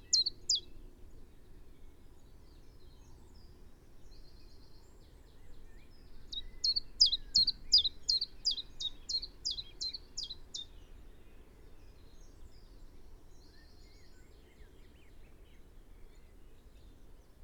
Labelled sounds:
Common Chiffchaff (Phylloscopus collybita)
- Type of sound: song